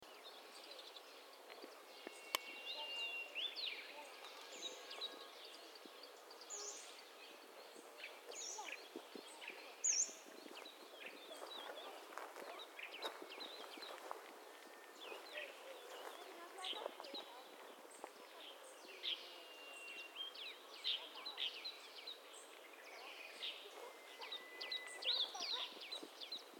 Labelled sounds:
Brown-flanked Bush Warbler (Horornis fortipes)
- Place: Sapa Botanical Gardens, Vietnam
- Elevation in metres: 1650
- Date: 2011-02-26 08:35
- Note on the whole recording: uuuUUUWIEtju! Echoing through the rocks at morning. Ex-mystery. Id by Mike Nelson and Albert Lastukhin